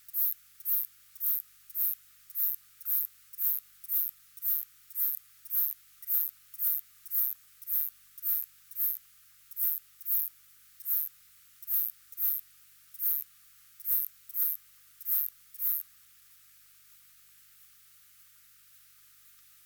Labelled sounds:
Two-toothed Bush-cricket (Thyreonotus bidens)
- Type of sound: calling song